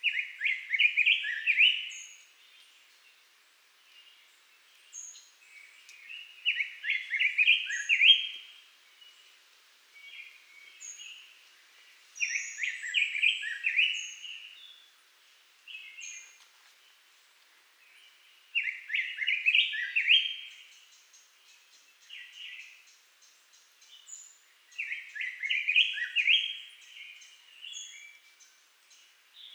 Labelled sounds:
Yellow Grosbeak (Pheucticus chrysopeplus)
- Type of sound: song